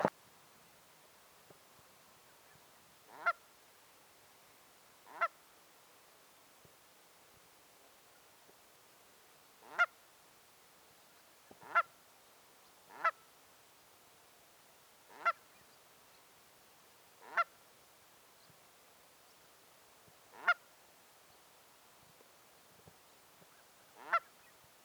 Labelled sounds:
Barnacle Goose (Branta leucopsis)
- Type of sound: alarm call, call
- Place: Eastern Region, Iceland
- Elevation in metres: 10
- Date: 2018-08-09 19:00